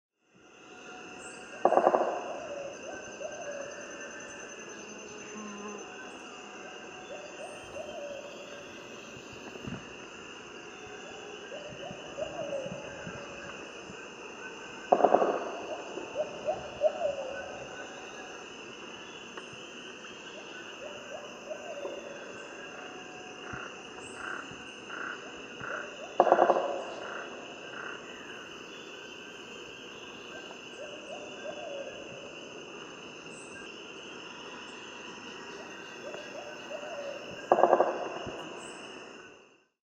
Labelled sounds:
Crimson-crested Woodpecker (Campephilus melanoleucos)
- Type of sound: drum
- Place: Mozeskreek area, W Suriname, Suriname
- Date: 2014-03-11 06:30